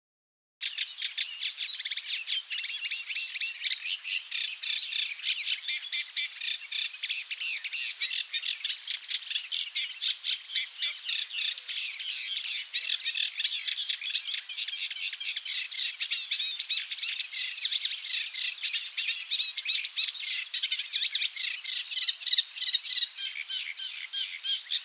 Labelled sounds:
Eurasian Reed Warbler (Acrocephalus scirpaceus)
- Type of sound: song
- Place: Burghofweiher (near Langerringen), Schwaben, Bayern, Germany
- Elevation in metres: 600
- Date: 2014-05-10 12:24